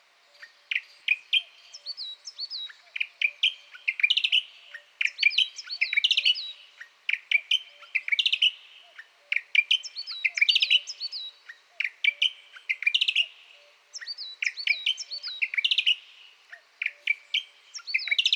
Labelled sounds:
Gray's Grasshopper Warbler (Helopsaltes fasciolatus)
- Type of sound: song
- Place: Bol'shaya Rechka, Irkutsky District, Irkutskaya oblast', Russian Federation
- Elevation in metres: 460
- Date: 2019-06-29 08:00